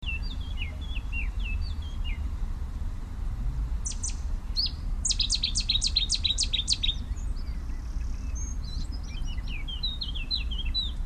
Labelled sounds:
Cetti's Warbler (Cettia cetti)
- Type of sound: song
- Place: Sítio de Cabanas, São Vicente, Braga, Braga, Portugal
- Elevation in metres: 150
- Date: 2017-04-07 11:53